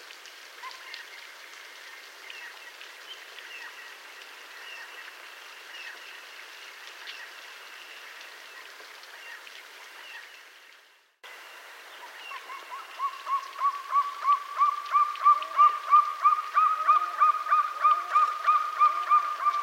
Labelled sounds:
Golden Eagle (Aquila chrysaetos)